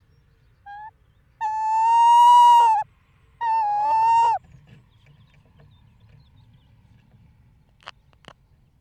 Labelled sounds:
Tawny Owl (Strix aluco)
- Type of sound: call
- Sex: female
- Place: Great Britain (near Hessay), York, England, United Kingdom
- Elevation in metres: 20
- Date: 2021-03-30 08:30
- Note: female hooting alone in nest on eggs, daytime. unmodified recording, very close, mic in nest cavity